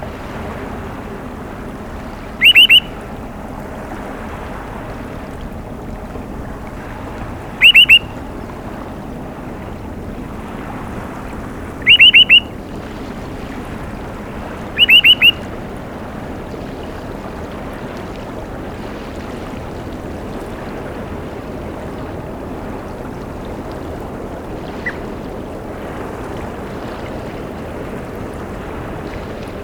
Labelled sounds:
Terek Sandpiper (Xenus cinereus)
- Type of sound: call